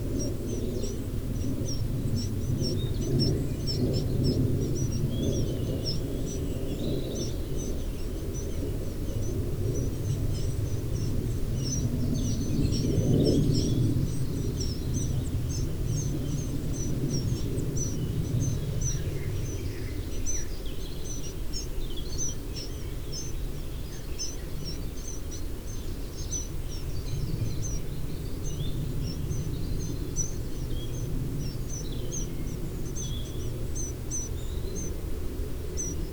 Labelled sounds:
Common Chiffchaff (Phylloscopus collybita)
- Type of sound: begging call
- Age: juvenile
- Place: Rochefort-en-Yvelines, Yvelines, Île-de-France, France
- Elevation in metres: 150
- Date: 2011-05-29 10:00